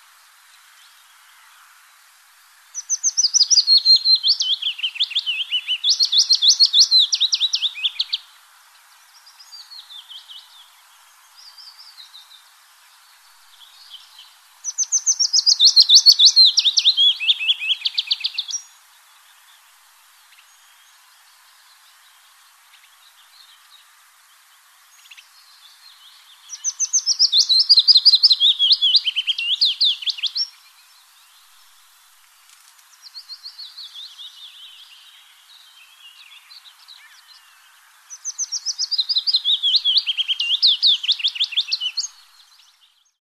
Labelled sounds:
Willow Warbler (Phylloscopus trochilus)
- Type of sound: song